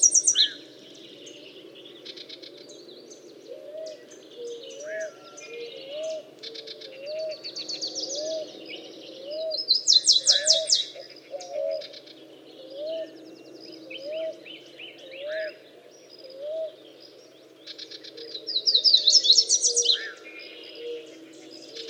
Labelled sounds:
Common Ground Dove (Columbina passerina)
- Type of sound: song